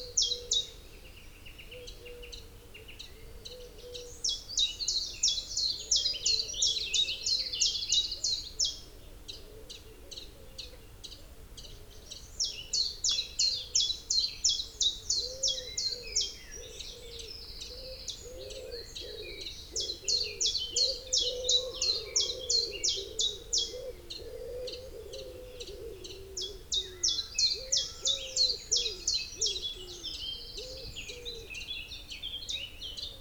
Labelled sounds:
Common Chiffchaff (Phylloscopus collybita)
- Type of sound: song